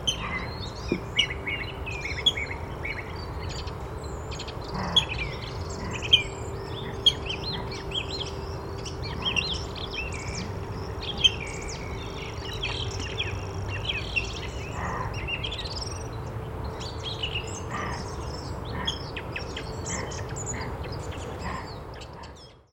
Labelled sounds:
Water Rail (Rallus aquaticus)